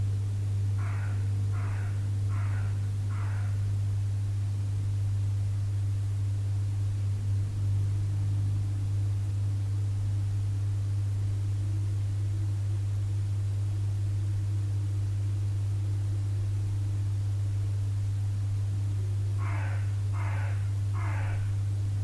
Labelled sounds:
Carrion Crow (Corvus corone)
- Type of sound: call
- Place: Roosendaal, Roosendaal, Noord-Brabant, Netherlands
- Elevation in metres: 10
- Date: 2020-08-16 06:17